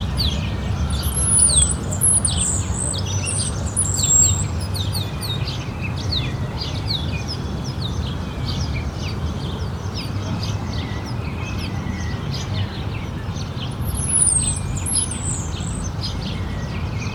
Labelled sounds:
Bronzed Cowbird (Molothrus aeneus)
- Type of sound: call
- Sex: male
- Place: Universidad Michoacana university campus, Morelia, Mexico
- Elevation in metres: 1900
- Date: 2012-05-16 13:00
- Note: Urban park